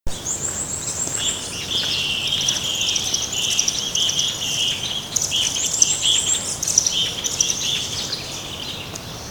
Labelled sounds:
Yellow-bellied Elaenia (Elaenia flavogaster)
- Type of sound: song
- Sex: female, male
- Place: Comandatuba Island, Una, Bahia, Brazil
- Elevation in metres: 0
- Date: 2012-03-21 08:00